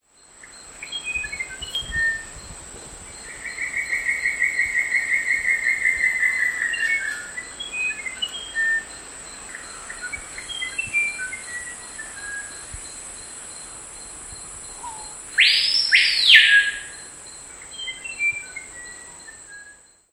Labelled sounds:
Musician Wren (Cyphorhinus arada)
- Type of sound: song
- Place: Rio Grande forest reserve, Bolívar, Venezuela
- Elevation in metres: 160
- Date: 2012-03-16 00:00